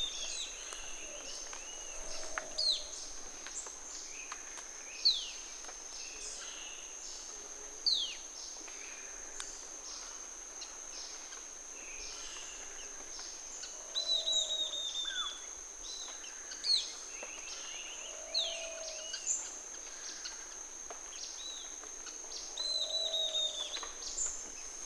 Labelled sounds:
Yellow-bellied Tyrannulet (Ornithion semiflavum)
- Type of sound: song